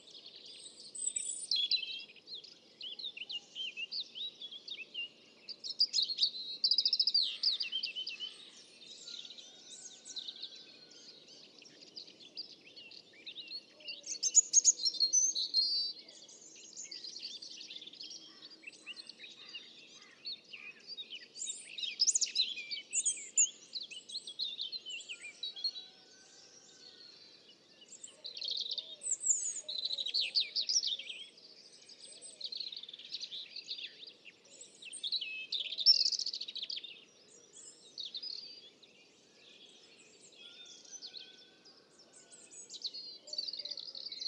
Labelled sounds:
European Robin (Erithacus rubecula)
- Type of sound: song